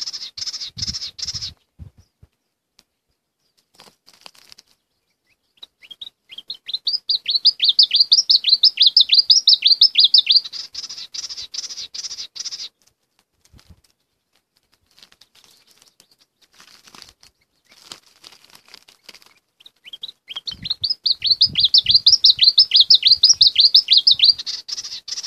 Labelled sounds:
Victorin's Warbler (Cryptillas victorini)
- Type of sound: song